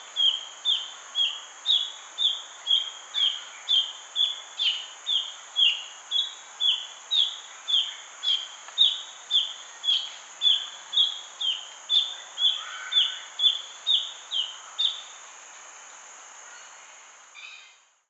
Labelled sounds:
Green-backed Flycatcher (Ficedula elisae)
- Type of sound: call
- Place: Bukit Timah Nature Reserve, Singapore
- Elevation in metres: 70
- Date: 2021-02-17 09:30